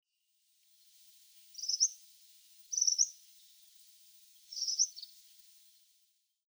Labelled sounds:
Swinhoe's Minivet (Pericrocotus cantonensis)
- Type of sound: call
- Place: Tianlin Community, Shanghai, China
- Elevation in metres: 10
- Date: 2021-05-08 07:30